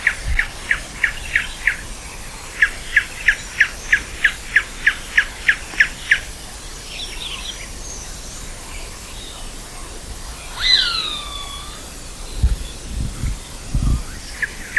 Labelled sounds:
Southern White-fringed Antwren (Formicivora grisea)
- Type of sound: song